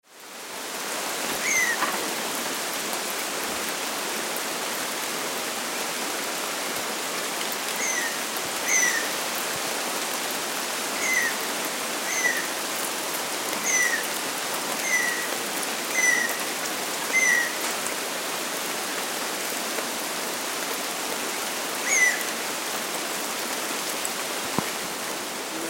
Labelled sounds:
Subtropical Cacique (Cacicus uropygialis)
- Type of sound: call
- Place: Bosque Protector El Paraíso, Gualaquiza, Morona Santiago, Ecuador
- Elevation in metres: 1600
- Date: 2014-04-16 15:30